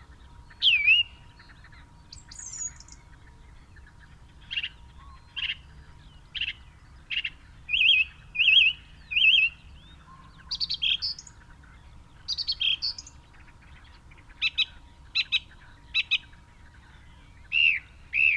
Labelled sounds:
Song Thrush (Turdus philomelos)
- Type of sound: song